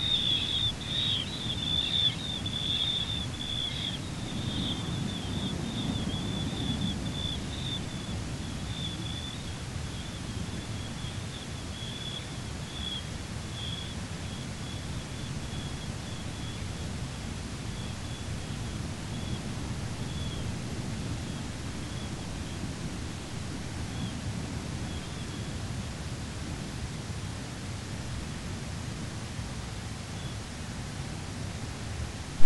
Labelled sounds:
Dunlin (Calidris alpina)
- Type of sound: nocturnal flight call